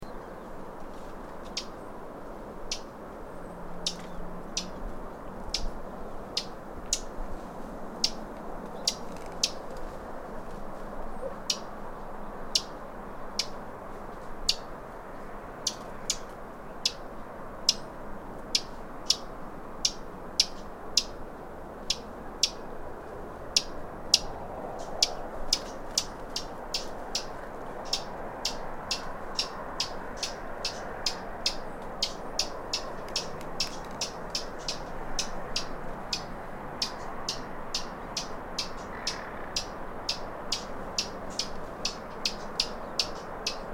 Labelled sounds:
Sooty Fox Sparrow (Passerella unalaschcensis)
- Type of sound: call
- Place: Swan Lake, Victoria, Vancouver Island, BC, Canada
- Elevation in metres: 30
- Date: 2012-11-11 08:22